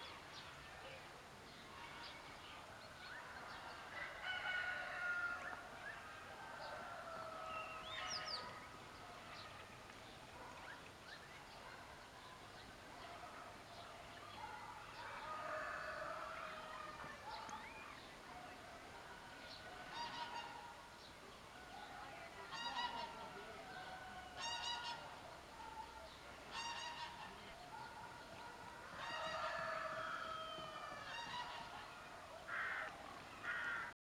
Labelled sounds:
Common Starling (Sturnus vulgaris)
- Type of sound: song